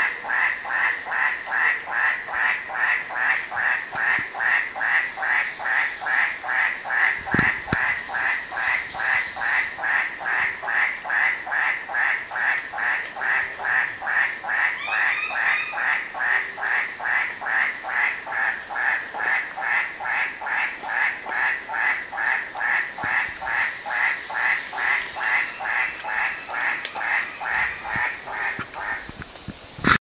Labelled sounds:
Forbes's Forest Rail (Rallicula forbesi)
- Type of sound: song